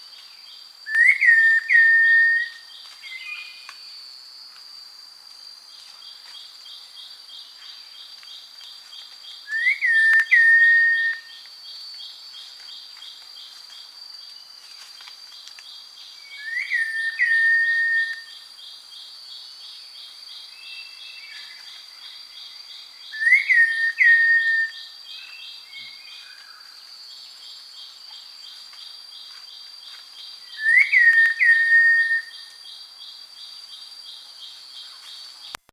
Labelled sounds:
Large Wren-Babbler (Turdinus macrodactylus)
- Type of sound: song